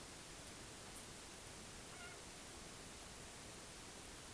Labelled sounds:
Greater Flamingo (Phoenicopterus roseus)
- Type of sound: nocturnal flight call
- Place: EIN Alta Garrotxa - Cingles de Gitarriu, Spain
- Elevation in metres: 1000
- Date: 2020-08-16 22:29
- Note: NFCGarrotxa2020. AM5. Recorded with Audiomoth+parabollic dish. No sound filtering or any other modifications. Habitat: Mountain pass in open mixed eurosiberian forest